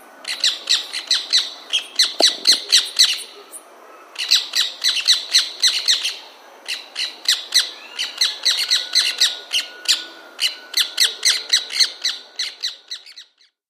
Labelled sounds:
Rufous Hornero (Furnarius rufus)
- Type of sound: call
- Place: Santana do Riacho, Minas Gerais, Brazil
- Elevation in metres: 900
- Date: 2016-09-27 17:30